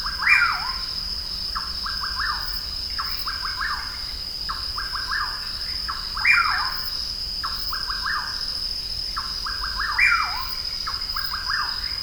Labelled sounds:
Pauraque (Nyctidromus albicollis)
- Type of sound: song